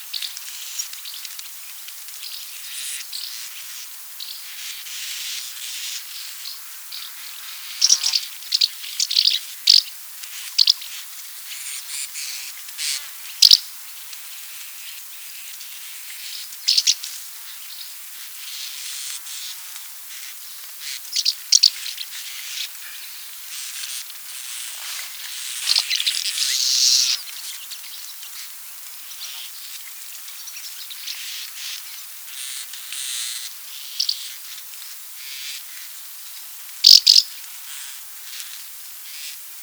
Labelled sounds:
Common House Martin (Delichon urbicum)